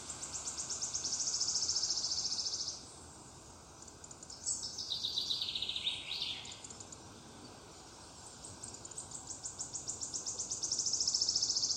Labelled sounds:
Wood Warbler (Phylloscopus sibilatrix)
- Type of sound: song